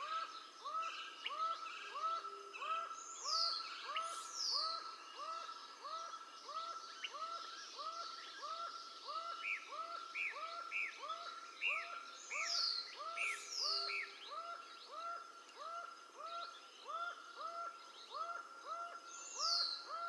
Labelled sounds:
Laughing Falcon (Herpetotheres cachinnans)
- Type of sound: song